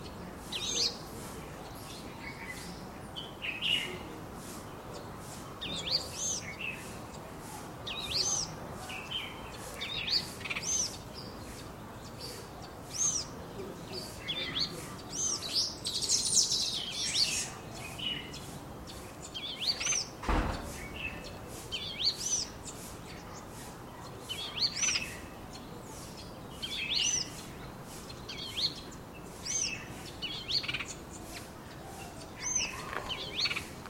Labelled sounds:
Bronzy Sunbird (Nectarinia kilimensis)
- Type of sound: song
- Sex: female, male
- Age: juvenile
- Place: Nairobi, Nairobi, Kenya
- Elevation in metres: 1700
- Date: 2015-05-30 18:00
- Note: Nesting in nest calling in response to nearby and male and female parents